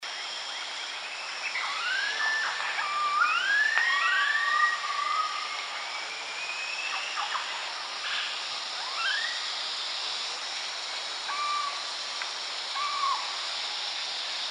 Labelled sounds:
Black-faced Cotinga (Conioptilon mcilhennyi)
- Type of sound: call, song
- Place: Rio Chandless, Parque Estadual Chandless, Manoel Urbano, Acre, Brazil
- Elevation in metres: 220
- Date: 2008-02-20 9:00
- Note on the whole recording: DCB 605-14